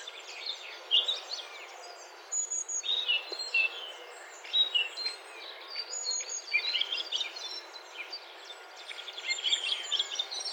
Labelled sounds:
Song Thrush (Turdus philomelos)
- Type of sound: song